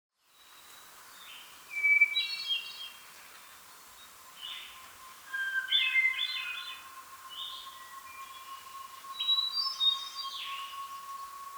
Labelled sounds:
Northern Saw-whet Owl (Aegolius acadicus)
- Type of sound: song
- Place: Cutler Coast Unit Preserve, Cutler, Washington County, Maine, United States
- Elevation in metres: 30
- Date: 2012-05-21 17:54
- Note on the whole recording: from trail through spruce bog